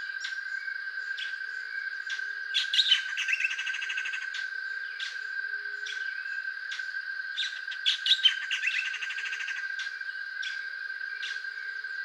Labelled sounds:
Black-headed Saltator (Saltator atriceps)
- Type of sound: dawn song